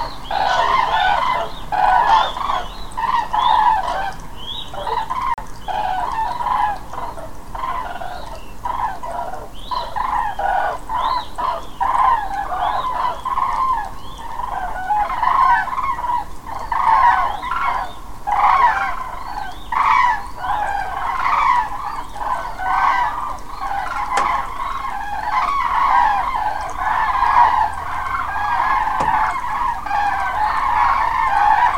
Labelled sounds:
Common Crane (Grus grus)